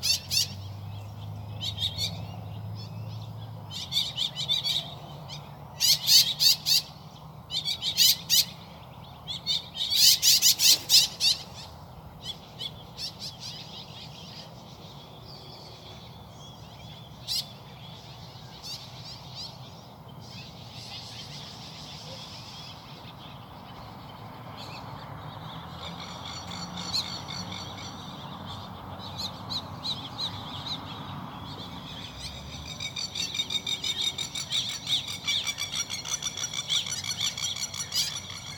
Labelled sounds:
White-breasted Woodswallow (Artamus leucorynchus)